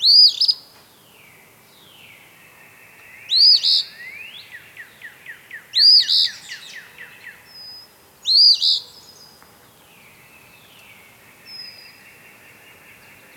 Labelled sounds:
Eastern Phoebe (Sayornis phoebe)
- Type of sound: song